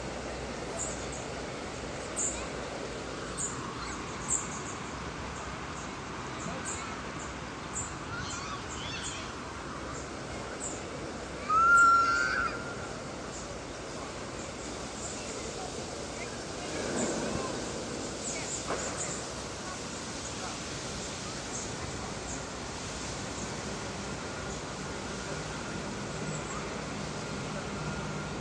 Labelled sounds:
Hawfinch (Coccothraustes coccothraustes)
- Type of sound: begging call